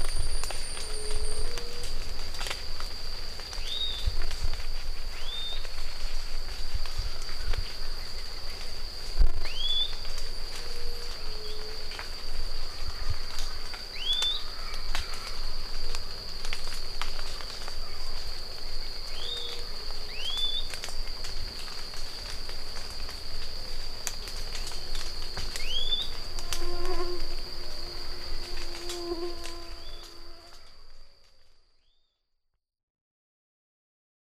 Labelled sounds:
Band-tailed Manakin (Pipra fasciicauda)
- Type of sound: call